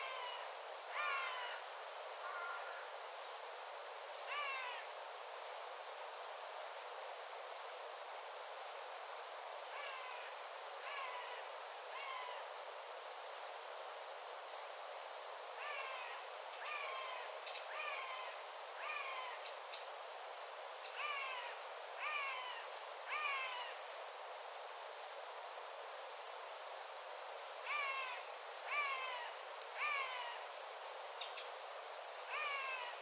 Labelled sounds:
Common Buzzard (Buteo buteo)
- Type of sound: begging call